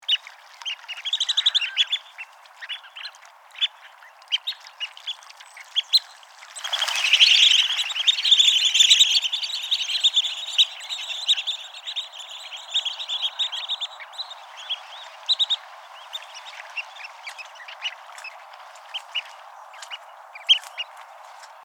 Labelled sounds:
Long-billed Dowitcher (Limnodromus scolopaceus)
- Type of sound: call
- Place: Tijuana Slough NWR, San Diego Co., California, United States
- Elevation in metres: 0
- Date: 2009-01-08 10:00
- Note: calls from a flock of about 100 bird as they were running away from me and then flushing en masse